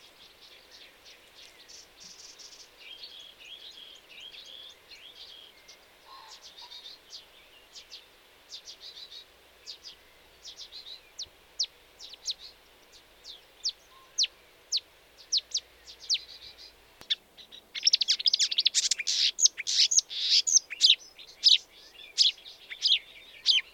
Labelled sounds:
Marsh Warbler (Acrocephalus palustris)
- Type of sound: song